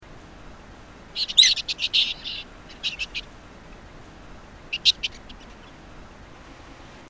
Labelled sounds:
Rock Sandpiper (Calidris ptilocnemis)
- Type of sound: call
- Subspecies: tschuktschorum
- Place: North Jetty, Ocean Shores, Grays Harbor Co., Washington, United States
- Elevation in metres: 0
- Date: 2011-12-24 10:00
- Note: calls from a group of four-five flushing; the louder call near the beginning of the cut is from a Black Turnstone